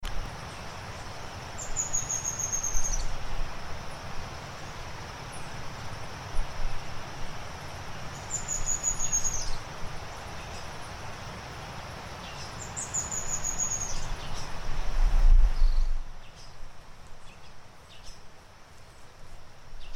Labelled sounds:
Red-faced Spinetail (Cranioleuca erythrops)
- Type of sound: aberrant, song
- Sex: male
- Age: adult
- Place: Pueblo Rico, Pueblo Rico, Risaralda, Colombia
- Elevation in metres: 1600
- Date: 2020-04-28 09:30